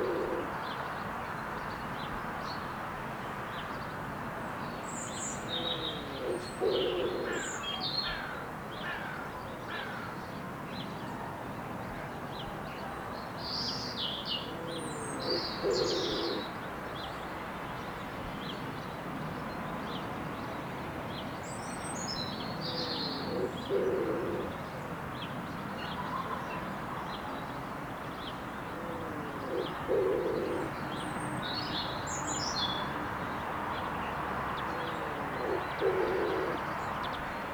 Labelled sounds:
Common Wood Pigeon (Columba palumbus)
- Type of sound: song